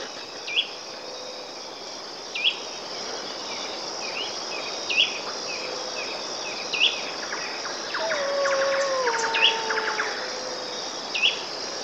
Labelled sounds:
Olive-chested Flycatcher (Myiophobus cryptoxanthus)
- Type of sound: song
- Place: Nuevo Paraiso, Zamora-Chinchipe, Ecuador
- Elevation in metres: 960
- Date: 2011-08-14 9:00
- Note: In secondary forest and clearing